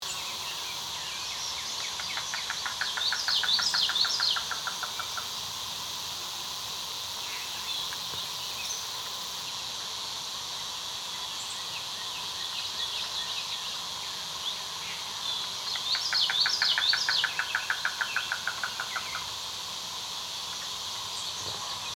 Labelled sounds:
Yellow-billed Cuckoo (Coccyzus americanus)
- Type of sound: call
- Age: adult
- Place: Tama (near Burlington), Des Moines, Iowa, United States
- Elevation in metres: 220
- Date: 2020-07-27 12:00
- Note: About 7m away on edge of deciduous woodland. Two adults present, one carrying food. Call possibly a response to me being too close to juveniles or nest